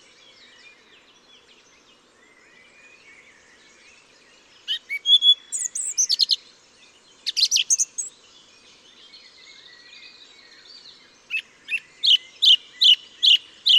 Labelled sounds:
Song Thrush (Turdus philomelos)
- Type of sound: song